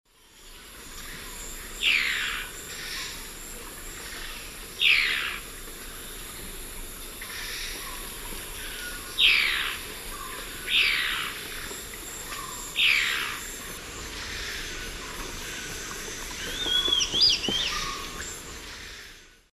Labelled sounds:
Hairy-crested Antbird (Rhegmatorhina melanosticta)
- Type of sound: call, subsong
- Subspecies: melanosticta
- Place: Sucumbíos: 'Sacha Lodge', n bank Río Napo, Ecuador
- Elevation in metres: 220